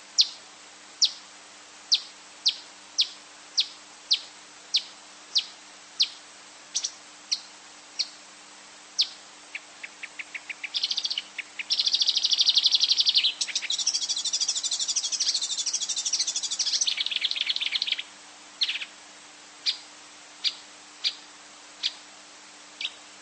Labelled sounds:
Marsh Warbler (Acrocephalus palustris)
- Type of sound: song